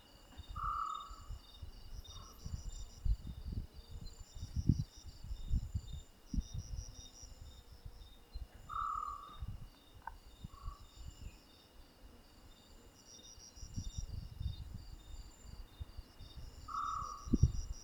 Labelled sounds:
Arabian Scops Owl (Otus pamelae)
- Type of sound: call
- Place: Tanomah, Tanomah, Aseer Province, Saudi Arabia
- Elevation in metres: 2200
- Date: 2020-07-29 20:30